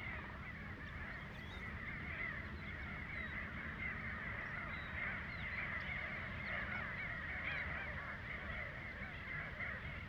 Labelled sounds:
Pin-tailed Sandgrouse (Pterocles alchata)
- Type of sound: flight call